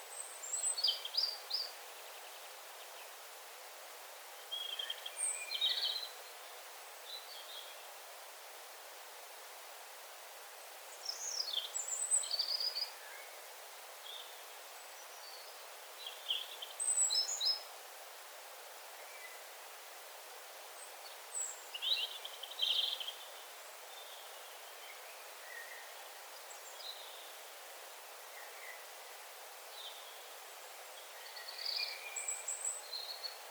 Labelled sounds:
European Robin (Erithacus rubecula)
- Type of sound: song